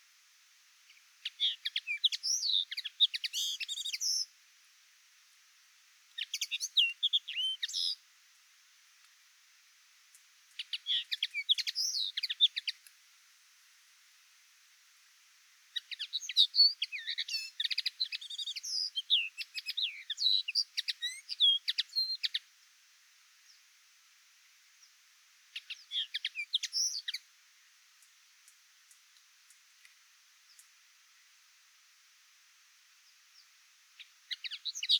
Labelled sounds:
Common Linnet (Linaria cannabina)
- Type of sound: song